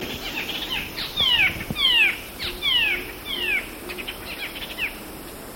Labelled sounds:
Grey-headed Cuckooshrike (Edolisoma schisticeps)
- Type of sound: song
- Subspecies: poliopsa
- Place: East Levee, Freeport, Papua, Indonesia
- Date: 2002-04-08 07:45